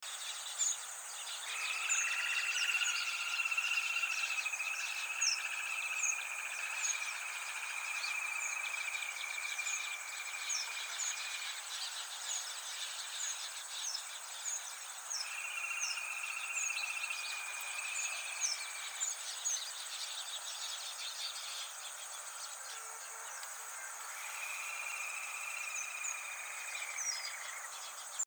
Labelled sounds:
Brown Crake (Zapornia akool)
- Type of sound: call
- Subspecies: akool
- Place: Vajdi, Rajkot, Gujarat, India
- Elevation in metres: 130
- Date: 2018-11-21 17:30